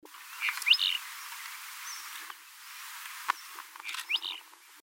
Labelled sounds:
Rufous-tailed Lark (Ammomanes phoenicura)
- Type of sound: song
- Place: Salcete (near Loutolim), South Goa, Goa, India
- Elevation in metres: 110
- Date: 2017-12-18 09:00
- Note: Editing: High-pass filter, cutoff frequency 1kHz, some amplification. Equipment: Olympus WS-822 digital recorder with internal microphone